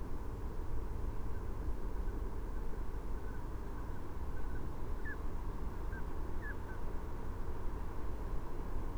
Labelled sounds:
Common Scoter (Melanitta nigra)
- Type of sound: nocturnal flight call
- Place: Great Britain (near Weymouth), Dorset, England, United Kingdom
- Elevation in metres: 20
- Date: 2019-10-21 02:00